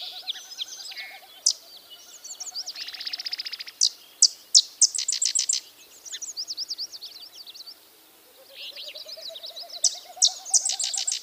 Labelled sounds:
Sedge Wren (Cistothorus stellaris)